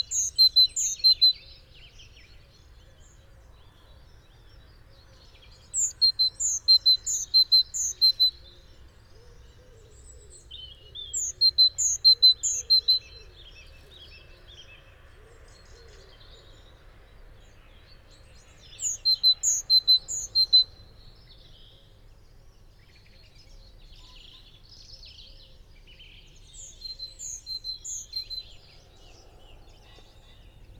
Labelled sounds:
Great Tit (Parus major)
- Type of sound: song